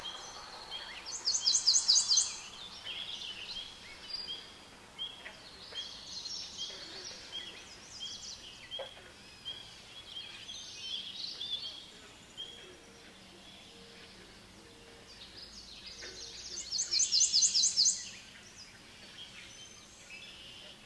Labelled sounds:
Prothonotary Warbler (Protonotaria citrea)
- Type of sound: song
- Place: Greenwood Township (near Conneaut Lake), Crawford County, Pennsylvania, United States
- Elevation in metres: 320
- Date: 2016-06-07 08:00